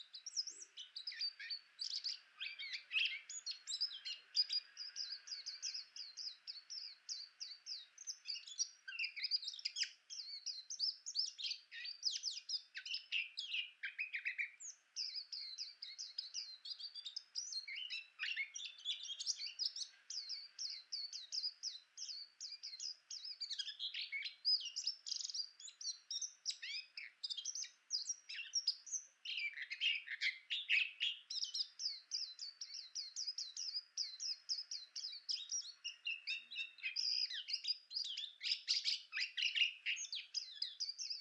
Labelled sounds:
Swinhoe's White-eye (Zosterops simplex)